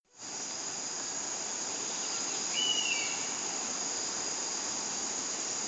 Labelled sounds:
Grey-lined Hawk (Buteo nitidus)
- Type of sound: call
- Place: Santa María, Boyacá, Colombia
- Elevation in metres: 750
- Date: 2016-05-19 17:50